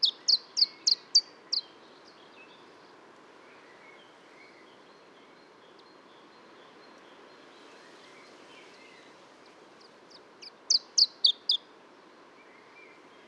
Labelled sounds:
Iberian Chiffchaff (Phylloscopus ibericus)
- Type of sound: song